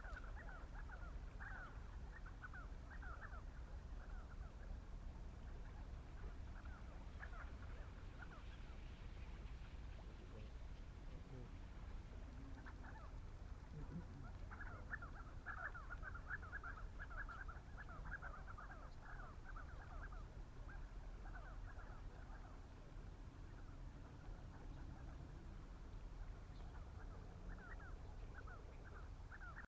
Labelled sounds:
Spotted Sandgrouse (Pterocles senegallus)
- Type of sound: call